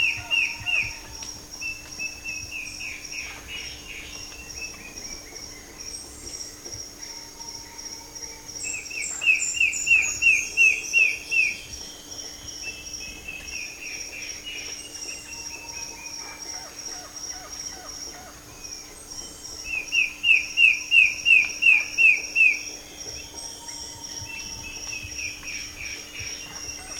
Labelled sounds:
Black-headed Antbird (Percnostola rufifrons)